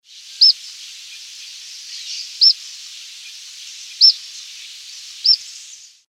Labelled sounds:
Scarlet Flycatcher (Pyrocephalus rubinus)
- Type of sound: song
- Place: Los Cardales, Buenos Aires, Argentina
- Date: 2007-01-07